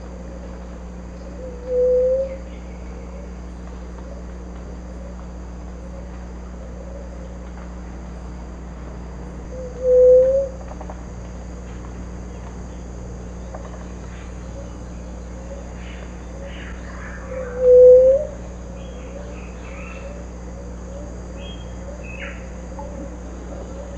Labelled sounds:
Grey-fronted Dove (Leptotila rufaxilla)
- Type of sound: song
- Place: Finca La Bretaña, Vereda Guaracuara, San Luis de Palenque, Casanare, Colombia
- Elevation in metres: 190
- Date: 2012-07-06 09:00